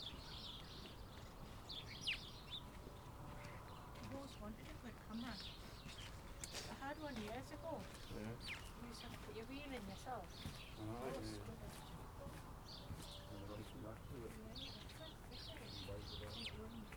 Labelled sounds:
House Sparrow (Passer domesticus)
- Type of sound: call